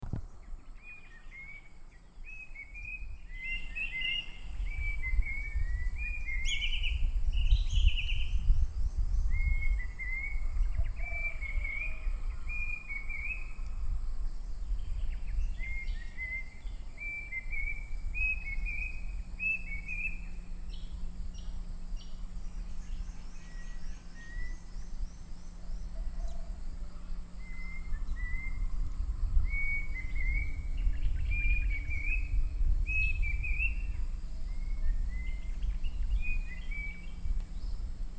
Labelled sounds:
Plaintive Cuckoo (Cacomantis merulinus)
- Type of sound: song
- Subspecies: lanceolatus
- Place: Bedugul, Tabanan, Bali, Indonesia
- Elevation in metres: 1400
- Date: 2016-09-20 10:00
- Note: 3 singing birds at short distance (actually 4 birds seen including 3 singers) in trees